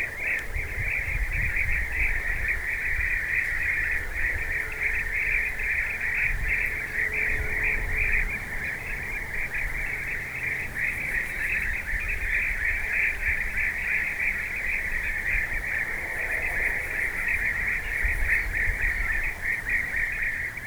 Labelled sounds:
European Bee-eater (Merops apiaster)
- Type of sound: flight call